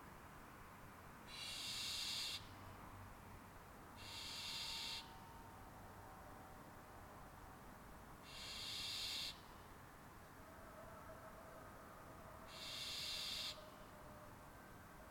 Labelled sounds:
Western Barn Owl (Tyto alba)